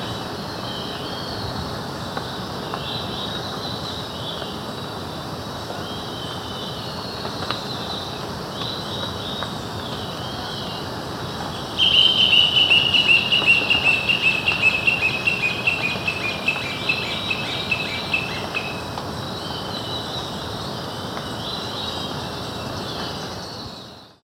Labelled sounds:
Strong-billed Woodcreeper (Xiphocolaptes promeropirhynchus)
- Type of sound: song